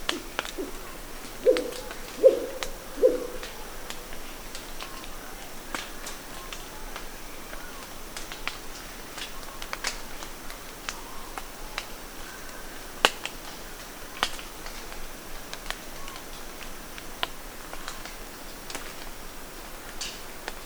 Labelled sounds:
Mottled Owl (Strix virgata)
- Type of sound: song